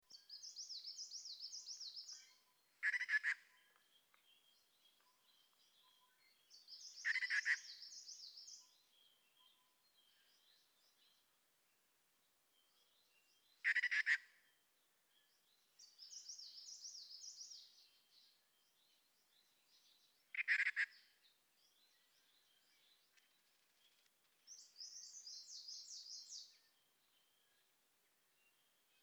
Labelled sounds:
Grey Treepie (Dendrocitta formosae)
- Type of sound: call
- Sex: male
- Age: adult
- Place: Hang Zhou Shi, Zhe Jiang Sheng, China
- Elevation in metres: 1000
- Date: 2023-05-03 06:59